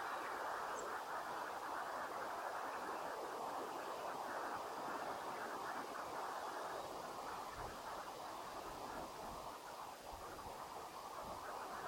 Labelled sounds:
Semicollared Flycatcher (Ficedula semitorquata)
- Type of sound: song